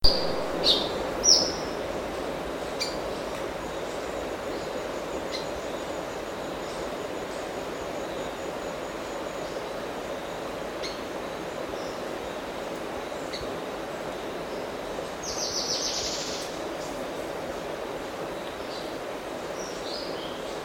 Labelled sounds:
Giant Sunbird (Dreptes thomensis)
- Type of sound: song
- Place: Monte Carmo, Sao Tome
- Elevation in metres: 130
- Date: 2016-08-08 18:00